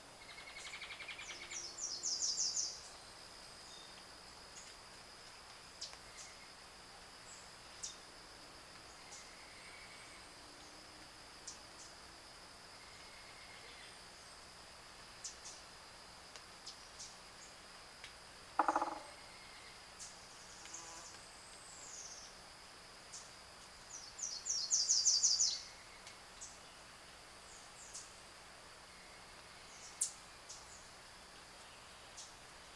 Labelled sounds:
Slate-throated Whitestart (Myioborus miniatus)
- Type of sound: song